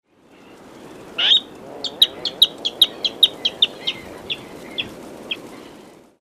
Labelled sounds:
Austral Rail (Rallus antarcticus)
- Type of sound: song
- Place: PN Torres del Paine, El Mirador, XII Region, Chile
- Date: 1999-11-15